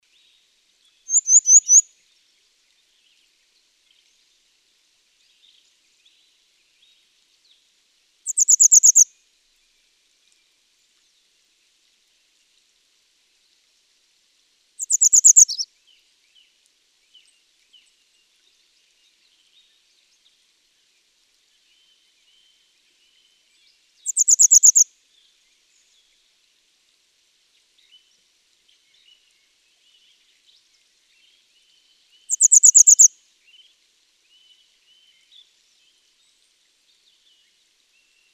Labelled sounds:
Grey Wagtail (Motacilla cinerea)
- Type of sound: song
- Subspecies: cinerea
- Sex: male
- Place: Gmina Bircza (near Bircza), przemyski, Województwo podkarpackie, Poland
- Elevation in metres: 280
- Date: 2017-03-21 18:00